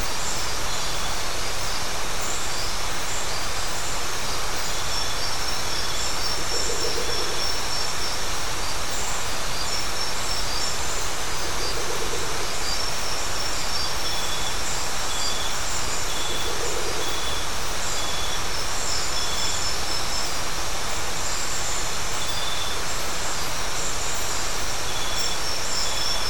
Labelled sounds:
Band-bellied Owl (Pulsatrix melanota)
- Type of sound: song